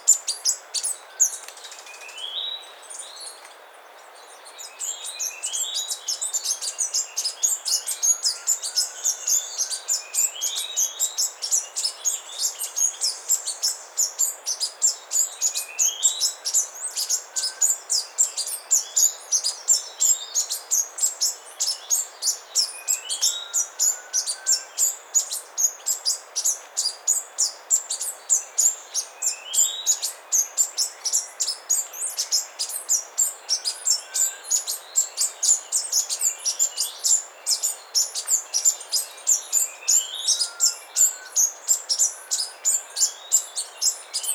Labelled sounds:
Plushcap (Catamblyrhynchus diadema)
- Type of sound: song